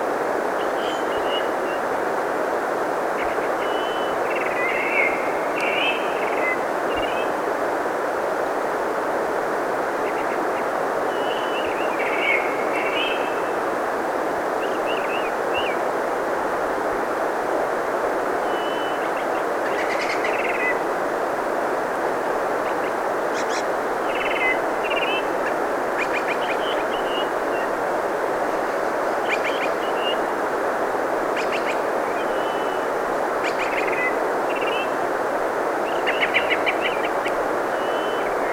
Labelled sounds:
Dusky Thrush (Turdus eunomus)
- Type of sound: song
- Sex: male
- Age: adult
- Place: Momskiy Natsional'nyy Ulus, Sakha Republic, Russian Federation
- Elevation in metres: 750
- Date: 2021-06-23 23:00